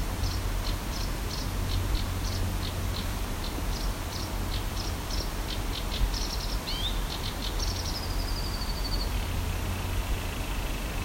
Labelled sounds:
Sedge Warbler (Acrocephalus schoenobaenus)
- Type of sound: song